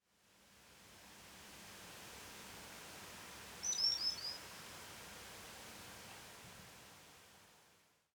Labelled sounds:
Common Sandpiper (Actitis hypoleucos)
- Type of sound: nocturnal flight call
- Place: Baix Ebre (near L'Ametlla de Mar), Tarragona, Catalunya, Spain
- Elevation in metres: 20
- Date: 2023-05-05 04:00